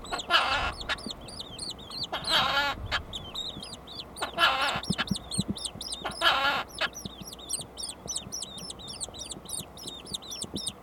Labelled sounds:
European Storm Petrel (Hydrobates pelagicus)